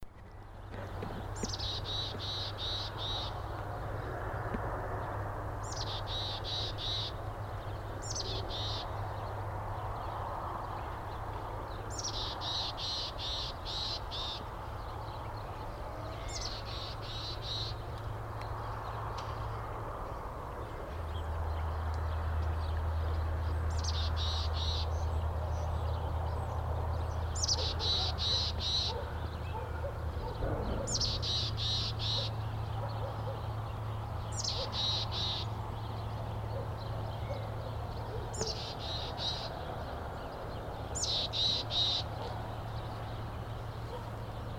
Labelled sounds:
Mountain Chickadee (Poecile gambeli)
- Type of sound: call
- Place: Cut Bank, Glacier County, Montana, United States
- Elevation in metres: 1100
- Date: 2015-10-31 10:27